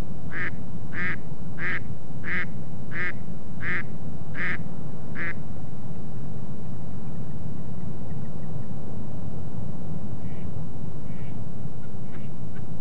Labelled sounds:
Mallard (Anas platyrhynchos)
- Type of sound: nocturnal flight call